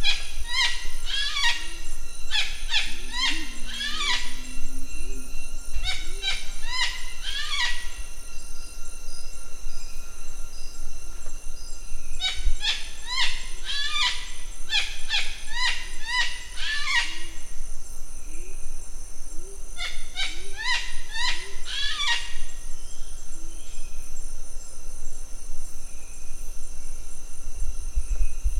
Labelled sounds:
Solomons Cockatoo (Cacatua ducorpsii)
- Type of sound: call